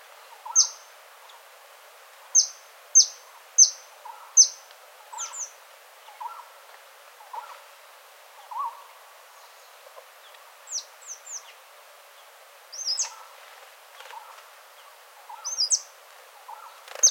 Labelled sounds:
Yellow-bellied Fantail (Chelidorhynx hypoxanthus)
- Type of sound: call